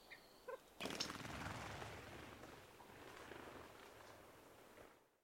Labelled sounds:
California Quail (Callipepla californica)
- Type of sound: call
- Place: Lago Epuyen, Epuyen, Chubut, Argentina
- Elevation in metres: 320
- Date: 2017-11-05 11:00
- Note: Call before flying off. Rather dense wooded habitat